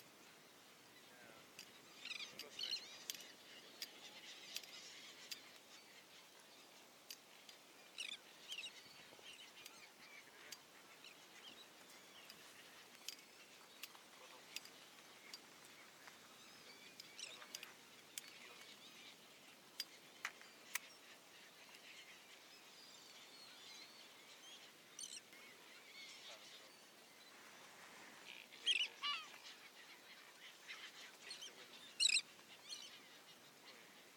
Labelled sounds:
Elegant Tern (Thalasseus elegans)
- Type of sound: flight call
- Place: Pantanos de Villa playa, Lima, Peru
- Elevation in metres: 2
- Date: 2017-01-21 12:00